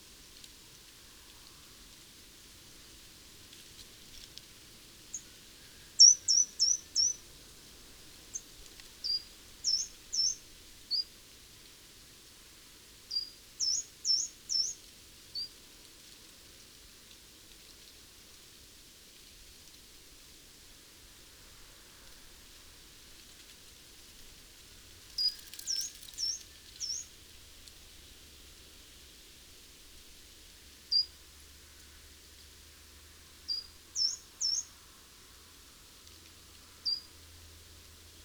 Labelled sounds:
Short-toed Treecreeper (Certhia brachydactyla)